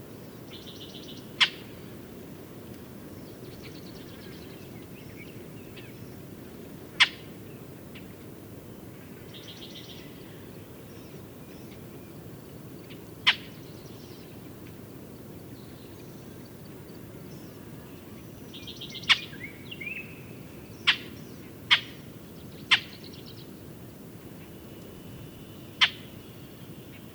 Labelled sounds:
Scott's Oriole (Icterus parisorum)